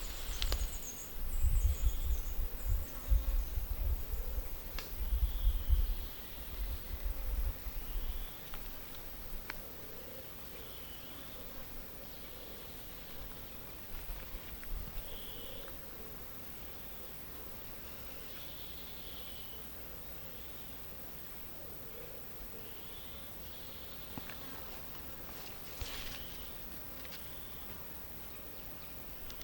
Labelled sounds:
Green-breasted Mango (Anthracothorax prevostii)
- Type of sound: flight song